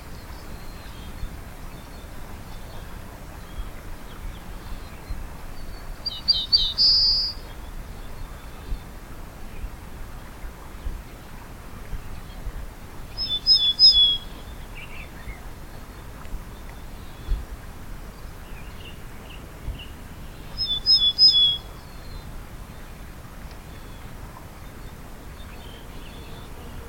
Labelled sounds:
Cretzschmar's Bunting (Emberiza caesia)
- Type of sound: song